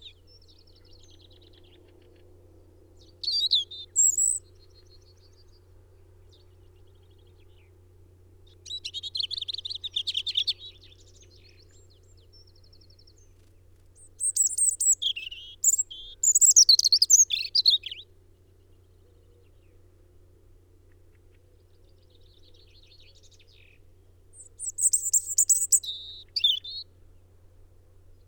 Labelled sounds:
European Robin (Erithacus rubecula)
- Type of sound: song